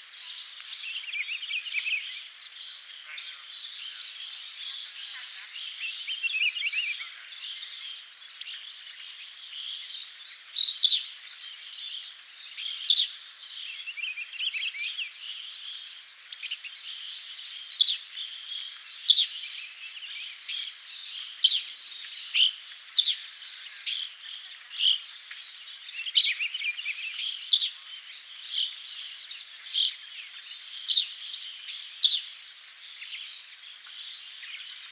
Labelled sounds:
Pine Grosbeak (Pinicola enucleator)
- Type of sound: song